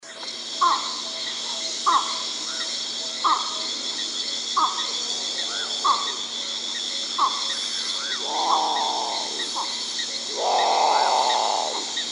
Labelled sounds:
Great Potoo (Nyctibius grandis)
- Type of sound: song
- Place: Reserva Extrativista Alto Juruá. Foz do Tejo, Brazil
- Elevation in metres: 220
- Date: 1999-10-01 02:40
- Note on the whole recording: Terra firme forest. After playback of pre-recorded tape